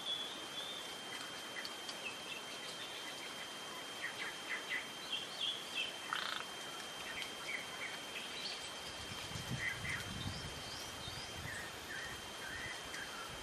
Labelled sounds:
Croaking Ground Dove (Columbina cruziana)
- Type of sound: song